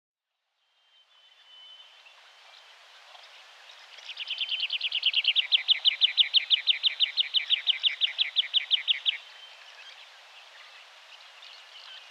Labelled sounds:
White-winged Triller (Lalage tricolor)
- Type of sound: song
- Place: Paroo Darling National Park, New South Wales, Australia
- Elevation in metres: 120
- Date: 2020-08-30 10:00